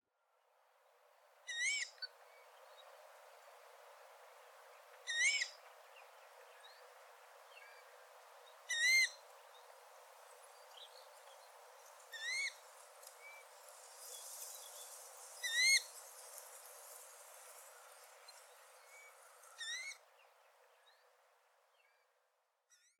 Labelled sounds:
Marsh Owl (Asio capensis)
- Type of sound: begging call
- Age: juvenile
- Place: City of Matlosana (near Klerksdorp), Southern DC, North West, South Africa
- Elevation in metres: 1300
- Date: 2021-09-24 05:30
- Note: Young bird calling from dense,dry grass